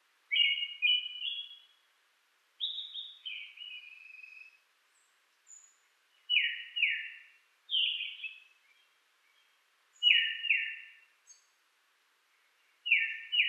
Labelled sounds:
Black Thrush (Turdus infuscatus)
- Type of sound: song